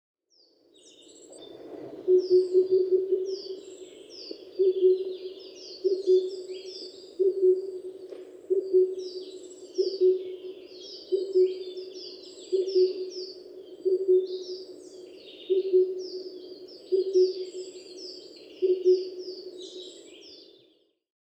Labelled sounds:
Oriental Cuckoo (Cuculus optatus)
- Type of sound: song
- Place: Mount Fuji east side, Japan
- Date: 2015-05-20 6:00